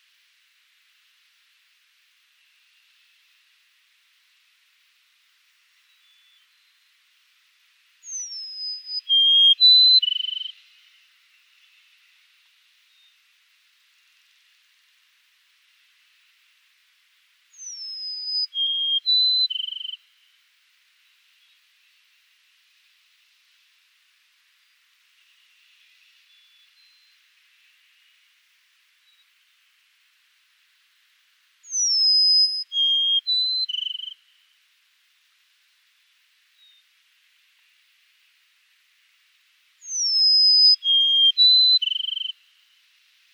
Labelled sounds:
Golden-crowned Sparrow (Zonotrichia atricapilla)
- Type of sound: song